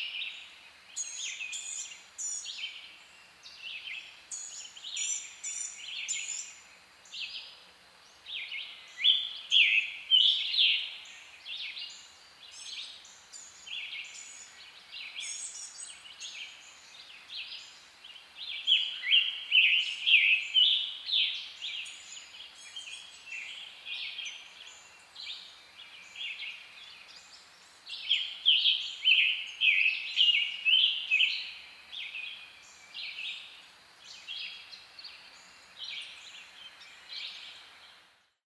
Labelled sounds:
Scarlet Tanager (Piranga olivacea)
- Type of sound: song